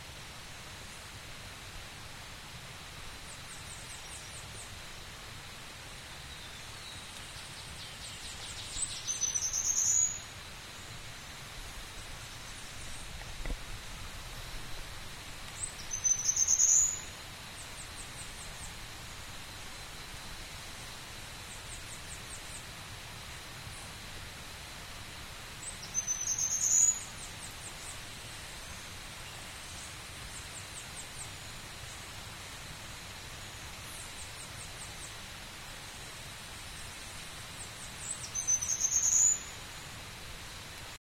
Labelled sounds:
Choco Warbler (Myiothlypis chlorophrys)
- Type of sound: song?